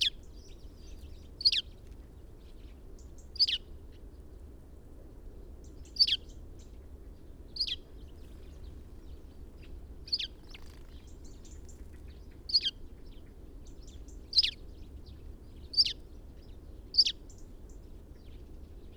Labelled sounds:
Eurasian Tree Sparrow (Passer montanus)